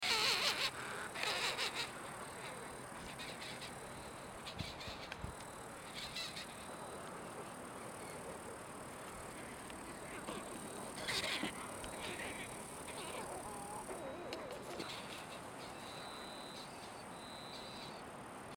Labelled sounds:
Short-tailed Shearwater (Ardenna tenuirostris)
- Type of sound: call
- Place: Phillip Island, Victoria, Australia
- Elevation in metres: 30
- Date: 2013-01-27 18:30
- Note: Adult birds returning to their burrows at night to feed their chicks